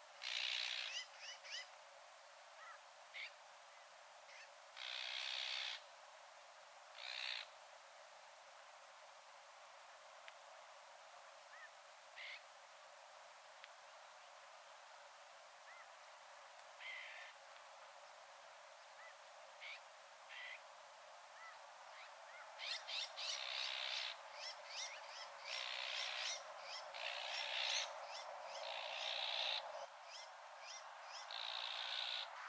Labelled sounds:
Iberian Magpie (Cyanopica cooki)
- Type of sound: call